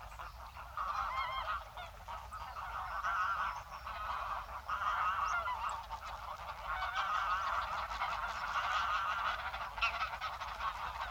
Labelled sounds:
Greylag Goose (Anser anser)